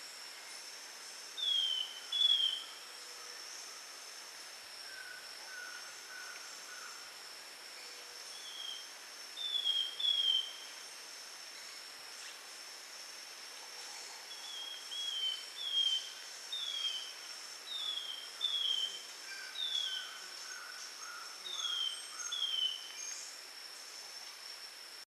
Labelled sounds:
Alagoas Antwren (Myrmotherula snowi)